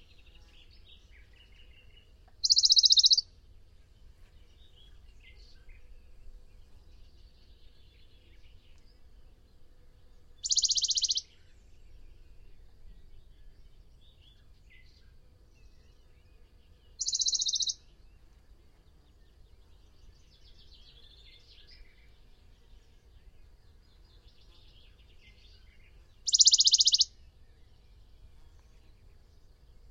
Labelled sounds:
Western Bonelli's Warbler (Phylloscopus bonelli)
- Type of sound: song